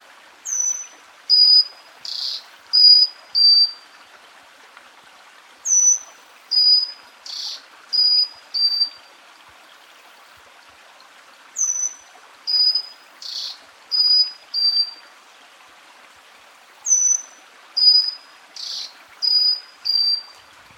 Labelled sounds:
Pygmy Cupwing (Pnoepyga pusilla)
- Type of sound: song
- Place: Danau Ranau, Bukit Barisan Selatan NP, Lampung, Sumatra, Indonesia
- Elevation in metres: 1600
- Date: 2009-09-10